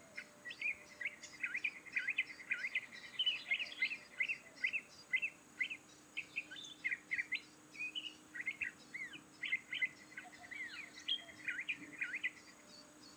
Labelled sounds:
Curve-billed Thrasher (Toxostoma curvirostre)
- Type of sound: song